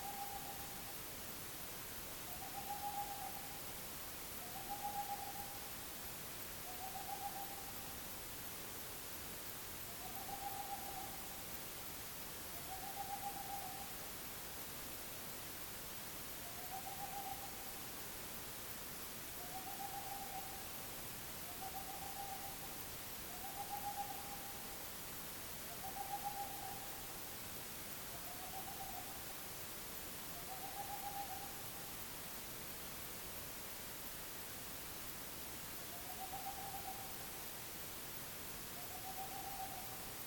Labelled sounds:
Boreal Owl (Aegolius funereus)